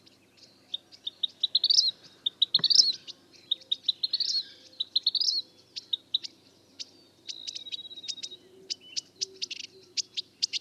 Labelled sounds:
Vermilion Flycatcher (Pyrocephalus obscurus)
- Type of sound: dawn song